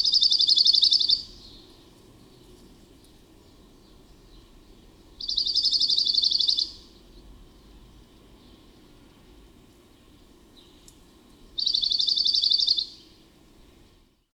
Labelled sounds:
Dark-eyed Junco (Junco hyemalis)
- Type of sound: call